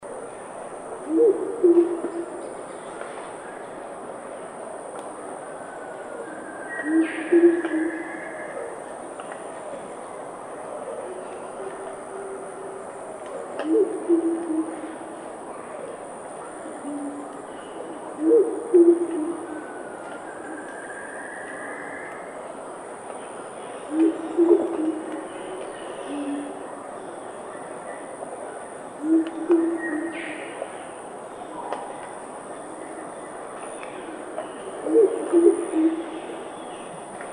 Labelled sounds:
Ivory-billed Coucal (Centropus menbeki)
- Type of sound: song
- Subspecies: menbeki
- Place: Elevala River, Western Province, Papua New Guinea
- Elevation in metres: 40
- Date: 2007-06-24 11:05
- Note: Ssp inferred from location only. Thius is a heavily audio-engineered track: many highs removed and lows emphasized to do justice to the sound, which was mostly a background sound